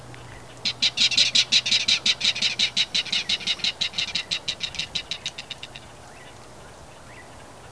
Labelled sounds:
Clapper Rail (Rallus crepitans)
- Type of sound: song
- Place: Jakes Landing Road, Cape May County, New Jersey, United States
- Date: 1993-05-01